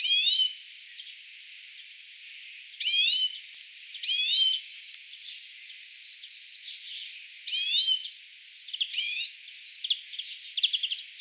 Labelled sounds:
European Greenfinch (Chloris chloris)